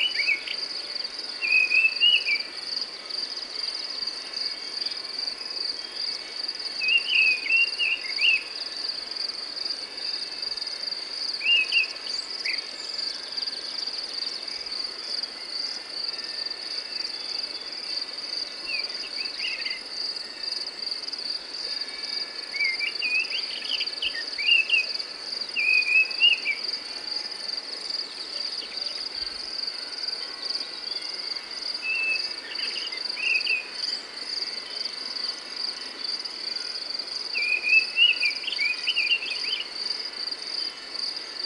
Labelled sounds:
Mistle Thrush (Turdus viscivorus)
- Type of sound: song